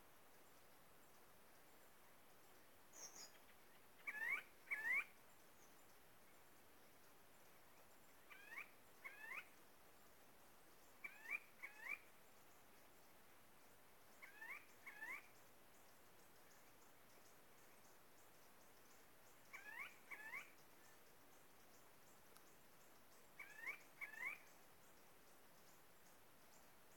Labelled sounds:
Ruddy Foliage-gleaner (Clibanornis rubiginosus)
- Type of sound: call